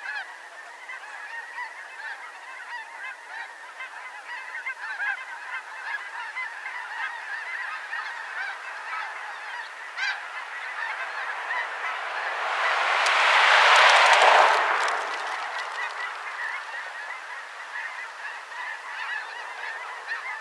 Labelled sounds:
Snow Goose (Anser caerulescens)
- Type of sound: call